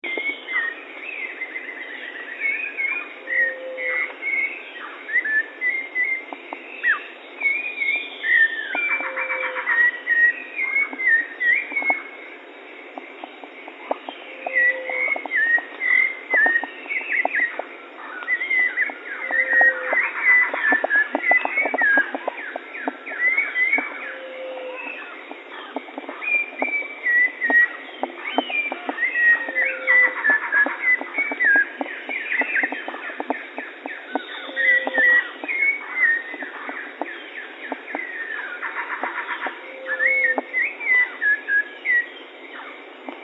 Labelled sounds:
Cocoa Thrush (Turdus fumigatus)
- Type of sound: song
- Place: Pacajá, Pacajá, Pará, Brazil
- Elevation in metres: 110
- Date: 2015-01-28 08:00